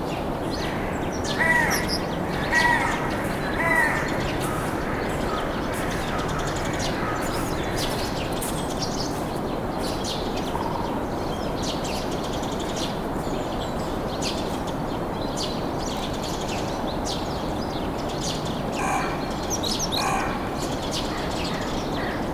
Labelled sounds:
Eurasian Tree Sparrow (Passer montanus)